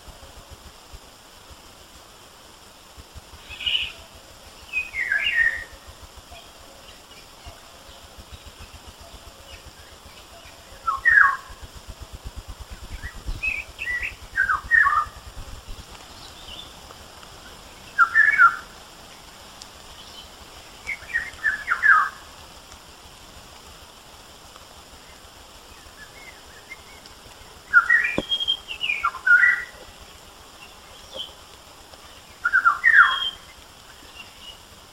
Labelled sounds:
Eurasian Golden Oriole (Oriolus oriolus)
- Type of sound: song